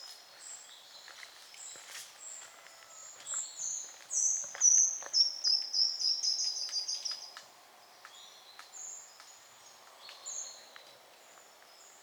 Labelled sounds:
Short-toed Treecreeper (Certhia brachydactyla)
- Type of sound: call
- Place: Arrondissement de Montbard (near Chassey), Côte-d'Or, Bourgogne-Franche-Comté, France
- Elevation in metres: 340
- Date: 2023-07-22 07:00